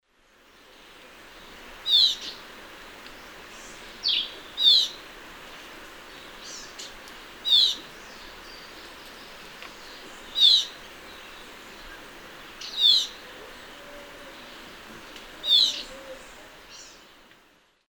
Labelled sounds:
Chivi Vireo (Vireo chivi)
- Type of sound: call, calls
- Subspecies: griseobarbatus
- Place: Manabí: Río Ayampe, Ecuador
- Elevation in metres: 50